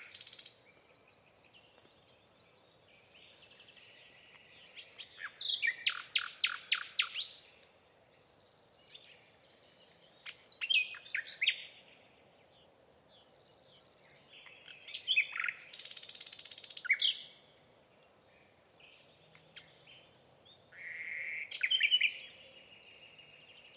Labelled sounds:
Common Nightingale (Luscinia megarhynchos)
- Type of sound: song